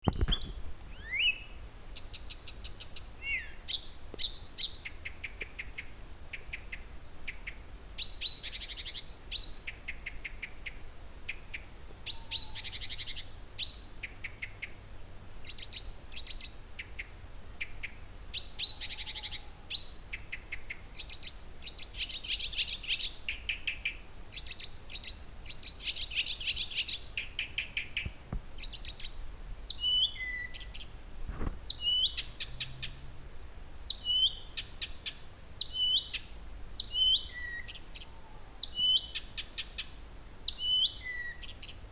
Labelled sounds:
Blyth's Reed Warbler (Acrocephalus dumetorum)
- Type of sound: song
- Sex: male
- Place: Ragglanda Flygfält, Jönköping Municipality, Jönköpings län, Sweden
- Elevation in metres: 150
- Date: 2020-06-13 23:35
- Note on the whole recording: 2/2 uploads of this bird. not modified